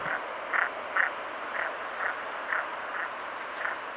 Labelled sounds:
Common Merganser (Mergus merganser)
- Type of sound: song
- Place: Frihetsli, Norway
- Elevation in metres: 400
- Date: 2012-06-15 08:00